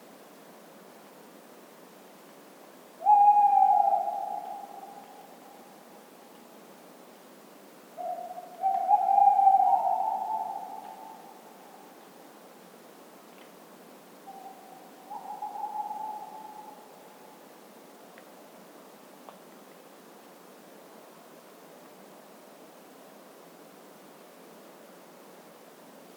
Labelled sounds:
Tawny Owl (Strix aluco)
- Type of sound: song